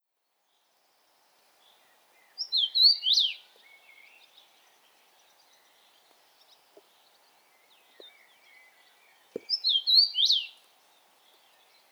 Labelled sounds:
Common Rosefinch (Carpodacus erythrinus)
- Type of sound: song
- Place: Salinõmme, Hiiumaa vald, Hiiu maakond, Estonia
- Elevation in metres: 10
- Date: 2020-05-24 07:00